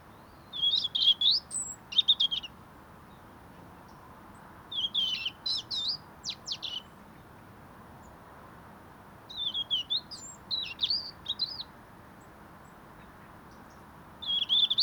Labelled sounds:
European Robin (Erithacus rubecula)